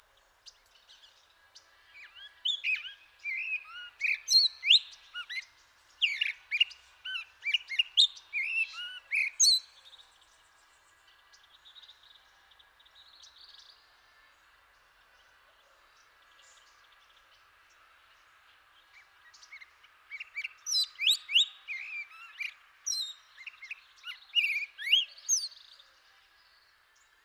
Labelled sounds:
Curve-billed Thrasher (Toxostoma curvirostre)
- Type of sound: song
- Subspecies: curvirostre
- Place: MEX, Oax, oaxaca Jardin Botanico, Mexico
- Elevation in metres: 1600
- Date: 2020-12-27 07:30